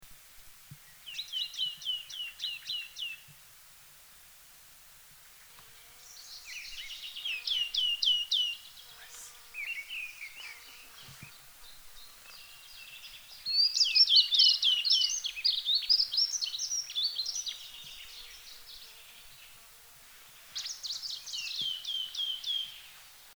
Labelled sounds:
Caspian Tit (Poecile hyrcanus)
- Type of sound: song
- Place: Lerik, Lerik, Ardabil Province, Azerbaijan
- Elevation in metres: 1200
- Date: 2018-04-23 09:00